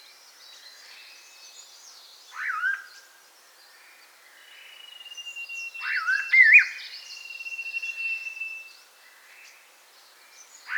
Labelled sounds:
Silver-eared Laughingthrush (Trochalopteron melanostigma)
- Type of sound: song